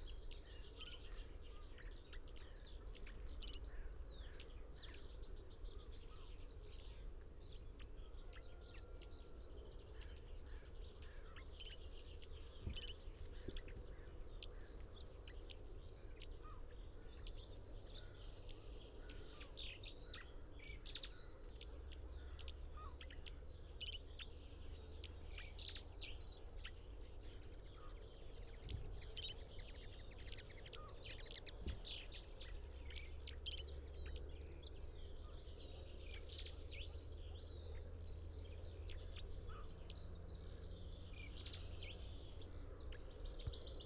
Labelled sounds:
Dunnock (Prunella modularis)